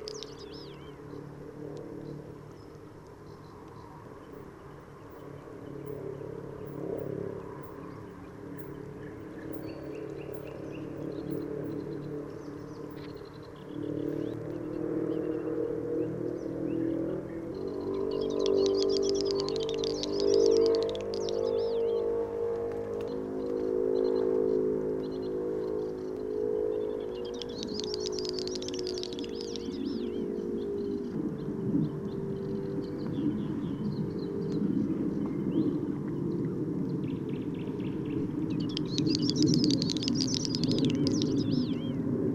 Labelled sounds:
Great Snipe (Gallinago media)
- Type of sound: song